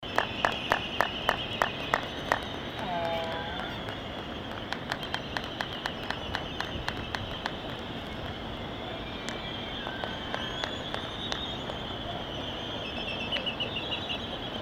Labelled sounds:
Laysan Albatross (Phoebastria immutabilis)
- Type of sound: call, song
- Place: Sand Island Midway Atoll, United States
- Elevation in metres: 10
- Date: 1997-12-26
- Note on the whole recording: Laysan dancing ... colony sounds in the background